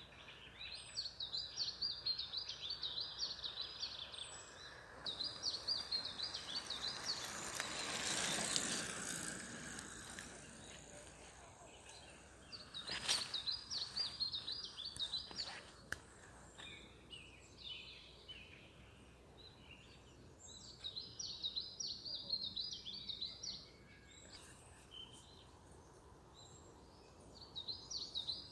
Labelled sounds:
Common Chiffchaff (Phylloscopus collybita)
- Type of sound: song